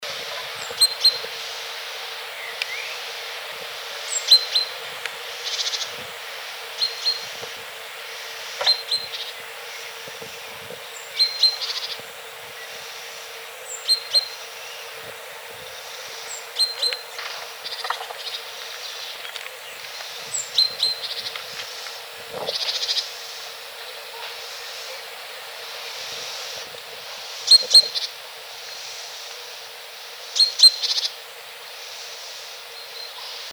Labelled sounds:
Great Tit (Parus major)
- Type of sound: call
- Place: Lauffen am Neckar, Germany
- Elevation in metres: 180
- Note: Natural vocalizations of a pair in suburban neighborhood. Recorded with inferior equipment